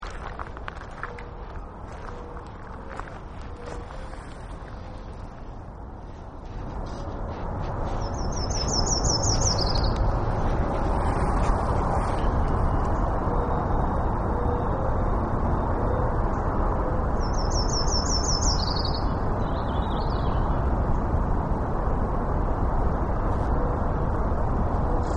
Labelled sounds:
Myrtle Warbler (Setophaga coronata)
- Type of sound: song
- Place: Halifax, Halifax Regional Municipality, Nova Scotia, Canada
- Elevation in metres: 60
- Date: 2014-05-14 07:00
- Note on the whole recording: Traffic noise in background. Bird observed singing from perch at top of tall tree. Acadian forest near open area in forest